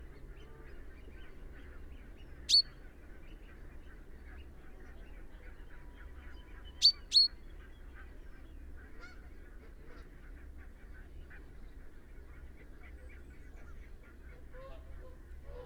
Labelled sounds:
Common Chaffinch (Fringilla coelebs)
- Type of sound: call
- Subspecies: coelebs
- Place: Caerlaverock WWT, Dumfriesshire, Scotland, United Kingdom
- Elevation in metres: 10
- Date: 2022-01-31 08:16